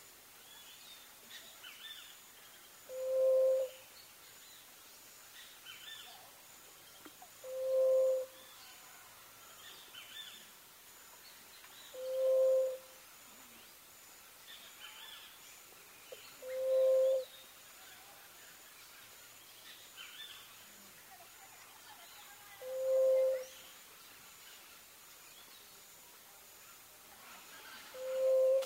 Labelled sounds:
Grey-fronted Dove (Leptotila rufaxilla)
- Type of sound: song